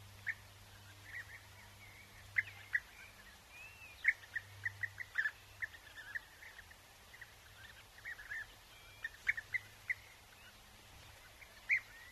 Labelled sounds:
European Bee-eater (Merops apiaster)